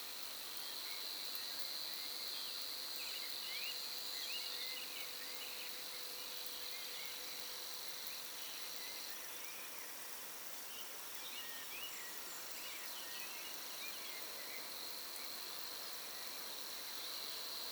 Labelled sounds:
Savi's Warbler (Locustella luscinioides)